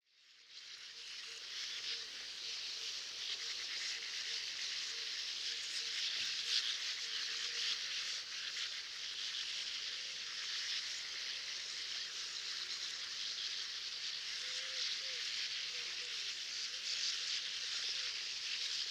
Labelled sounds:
Sand Martin (Riparia riparia)
- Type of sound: call, flight call
- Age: adult
- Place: Vega de Toledo (near El Carpio de Tajo), Toledo, Castile-La Mancha, Spain
- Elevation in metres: 400
- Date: 2022-04-30 17:00
- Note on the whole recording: Large breeding colony with hundreds of birds flying to their nests located on the wall of a gravel pit. Background: Merops apiaster